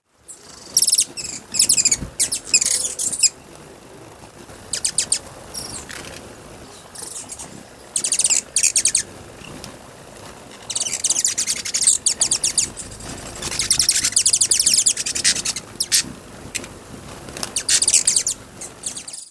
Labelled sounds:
Fiery-throated Hummingbird (Panterpe insignis)
- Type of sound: call
- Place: Copey, Dota, San Jose - Paraiso Quetzal Lodge, Cerro de Muerte Highlands, Costa Rica
- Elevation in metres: 2300
- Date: 2019-07-26 12:30
- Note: Several birds fighting over feeder rights!